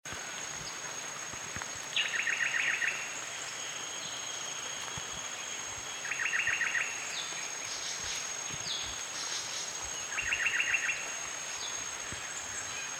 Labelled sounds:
Bocage's Bushshrike (Chlorophoneus bocagei)
- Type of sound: call
- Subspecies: jacksoni
- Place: Main Road, Kakamega Forest, Kenya
- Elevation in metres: 1600
- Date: 2017-12-04 17:00